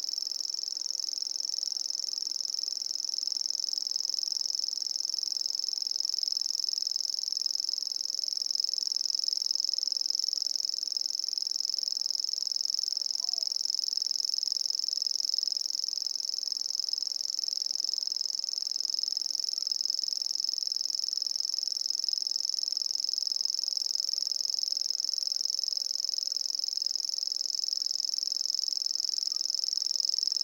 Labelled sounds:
Common Grasshopper Warbler (Locustella naevia)
- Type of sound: song